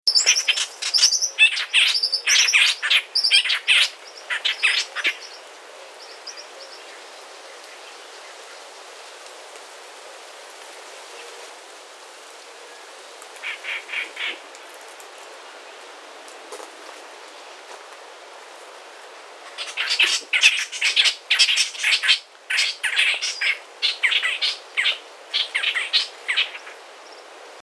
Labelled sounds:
Stripe-backed Wren (Campylorhynchus nuchalis)
- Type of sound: duet, song
- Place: Hato El Porvenir, Apure, Venezuela
- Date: 2007-01-08 10:30